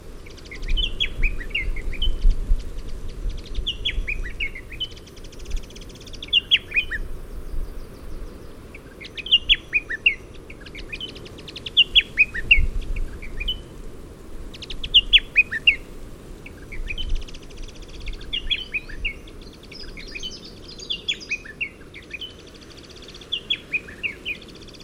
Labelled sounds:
Archbold's Newtonia (Newtonia archboldi)
- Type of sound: song
- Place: Andohahela National Park, Mangatsiaka area, Madagascar
- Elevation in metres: 80
- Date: 2017-11-23 07:00